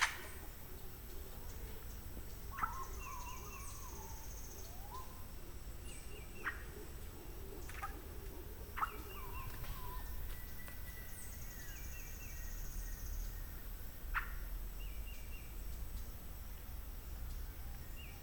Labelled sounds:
Chestnut-headed Oropendola (Psarocolius wagleri)